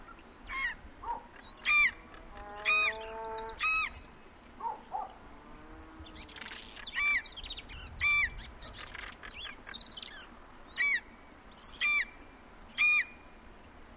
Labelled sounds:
Black-chested Buzzard-Eagle (Geranoaetus melanoleucus)
- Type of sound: begging call
- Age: juvenile
- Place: Natales, Ultima Esperanza, Región de Magallanes y de la Antártica Chilena, Chile
- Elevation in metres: 150
- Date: 2017-04-06 09:53
- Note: Recorded at the edge of a ranch. There were two buzzard-eagles: a juvenile and an adult. A dog is also audible in the background. Equipment: Sony PCM-M10 recorder and a Sennheiser ME67 microphone